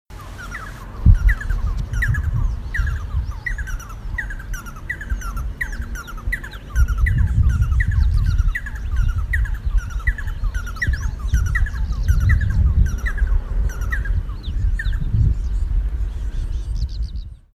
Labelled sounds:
Red-and-yellow Barbet (Trachyphonus erythrocephalus)
- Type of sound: call, song
- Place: Arumeru, Arusha Region, Tanzania
- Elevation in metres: 1400
- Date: 2017-11-02 09:00
- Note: Recording amplified in Audacity and converted from M4A to Mp3, otherwise unaltered. Two birds interacting in an exposed treetop. Recording on iphone SE with no additional microphone. Just after rain